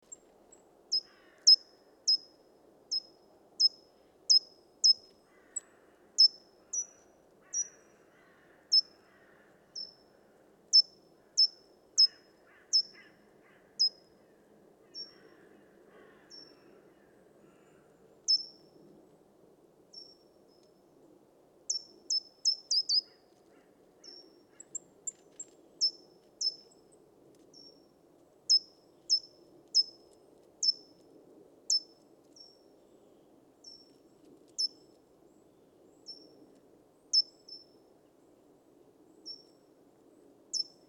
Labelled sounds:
Short-toed Treecreeper (Certhia brachydactyla)
- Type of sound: call
- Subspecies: brachydactyla
- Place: Forêt de Fontainebleau (near Fontainebleau), Seine-et-Marne, Île-de-France, France
- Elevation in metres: 140
- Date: 2016-02-25 12:30
- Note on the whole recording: Classical calls. Two birds responding each other